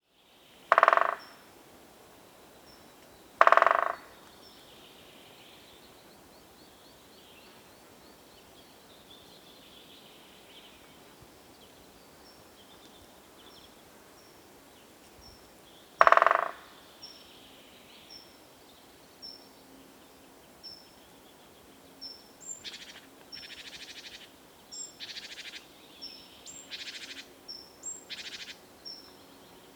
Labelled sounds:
Great Spotted Woodpecker (Dendrocopos major)
- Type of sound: drumming
- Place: Sipoonkorpi, Sipoo, Uusimaa, Finland
- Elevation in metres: 40
- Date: 2021-06-14 08:50